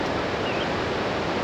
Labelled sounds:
Common Ringed Plover (Charadrius hiaticula)
- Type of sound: nocturnal flight call
- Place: Île-de-Sein, Finistère, Bretagne, France
- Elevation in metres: 0
- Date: 2019-10-08 01:00